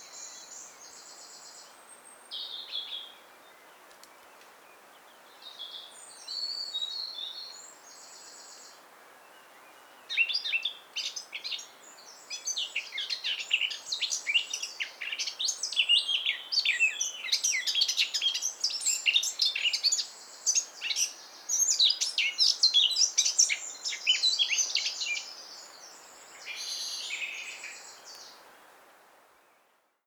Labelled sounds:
Eurasian Blackcap (Sylvia atricapilla)